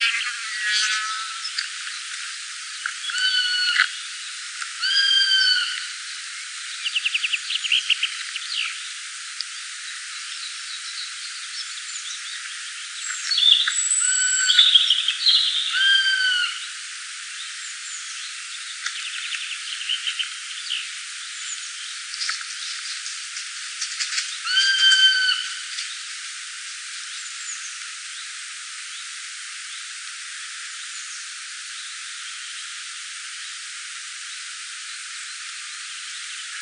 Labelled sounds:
Eurasian Sparrowhawk (Accipiter nisus)
- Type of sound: song
- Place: Augsburg, Bavarian Swabia, Bavaria, Germany
- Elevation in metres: 500
- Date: 2013-05-02 11:30
- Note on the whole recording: begging song of female near the eyrie